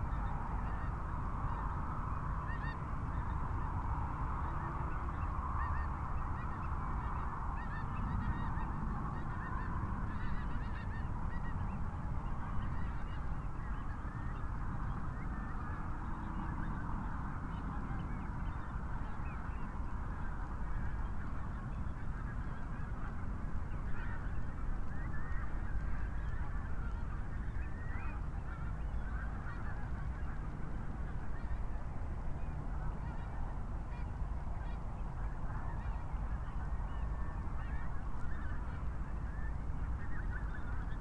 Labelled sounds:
Pink-footed Goose (Anser brachyrhynchus)